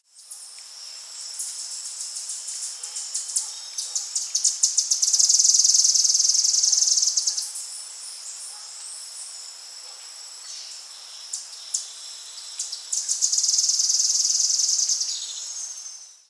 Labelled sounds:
Golden-hooded Tanager (Stilpnia larvata)
- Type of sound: song
- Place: Talari Mountain Lodge, Costa Rica
- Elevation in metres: 850
- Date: 2019-07-22 10:00